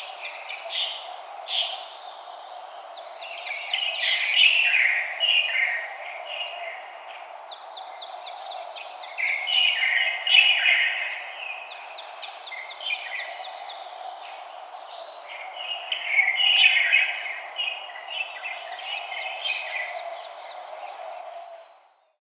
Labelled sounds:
Japanese Tit (Parus minor)
- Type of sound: song